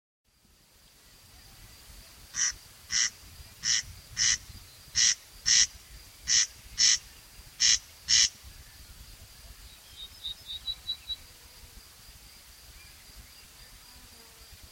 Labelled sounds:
Corn Crake (Crex crex)
- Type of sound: song
- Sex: male
- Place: Sveti Iliya, Strelcha, Pazardzhik Province, Bulgaria
- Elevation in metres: 480
- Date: 2015-05-15 18:05